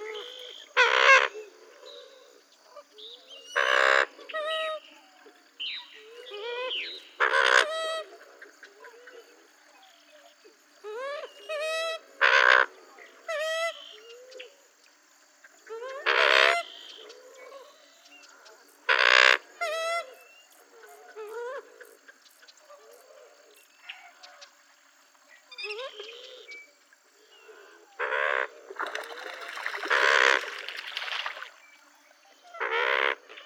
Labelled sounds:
American Coot (Fulica americana)
- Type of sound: call